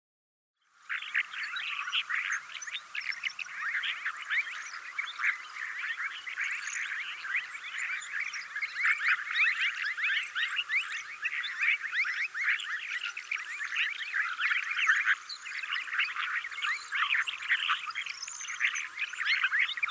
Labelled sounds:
Lark Bunting (Calamospiza melanocorys)
- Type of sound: call, song
- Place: Kansas Settlement area, near Willcox, Cochise County, Arizona, United States
- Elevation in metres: 1300
- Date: 2012-02-05 11:18